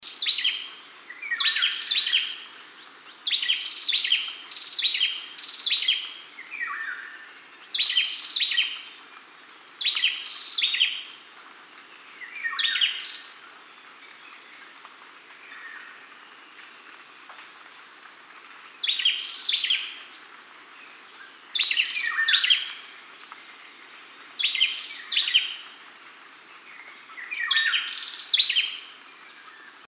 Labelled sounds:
Ashy Tailorbird (Orthotomus ruficeps)
- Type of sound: song
- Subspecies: concinnus
- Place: North Siberut, Kepulauan Mentawai, West Sumatra, Indonesia
- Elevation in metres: 50
- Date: 2019-08-25 07:40